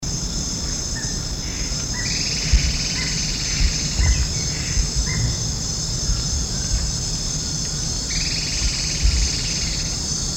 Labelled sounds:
Banded Antbird (Dichrozona cincta)
- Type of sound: call
- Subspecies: stellata
- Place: Orellana: 'Maxus' road km 37 (27 km SSE Pompeya), Ecuador
- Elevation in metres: 250
- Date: 1994-11-01